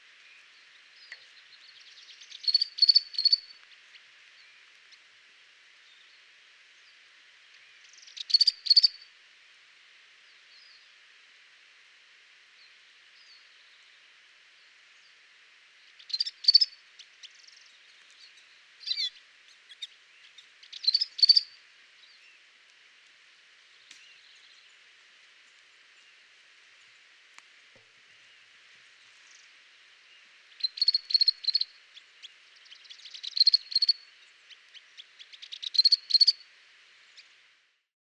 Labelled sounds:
Patagonian Forest Earthcreeper (Upucerthia saturatior)
- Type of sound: song